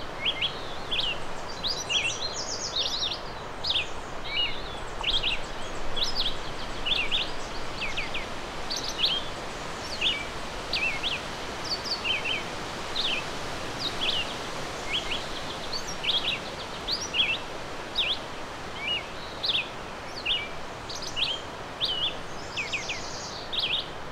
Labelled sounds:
Red-eyed Vireo (Vireo olivaceus)
- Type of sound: song